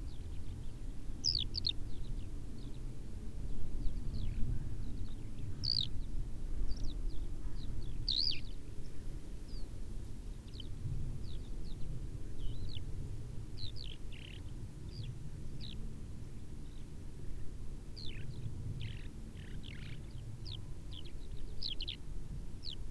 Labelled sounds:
Eurasian Skylark (Alauda arvensis)
- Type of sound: flight call